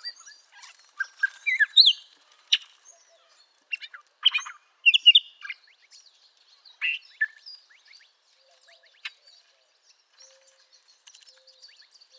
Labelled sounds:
Curve-billed Thrasher (Toxostoma curvirostre)